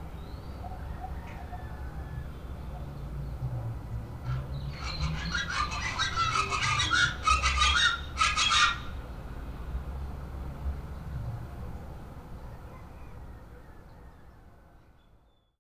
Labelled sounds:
Plain Chachalaca (Ortalis vetula)
- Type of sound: song